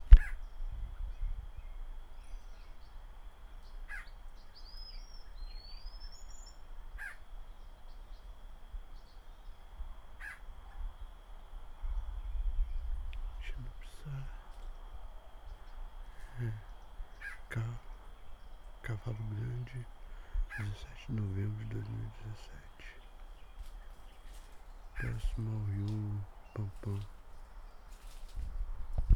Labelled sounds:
White-naped Xenopsaris (Xenopsaris albinucha)
- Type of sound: call, song
- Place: Nanuque, Minas Gerais, Brazil
- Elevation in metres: 140
- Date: 2017-11-17 09:00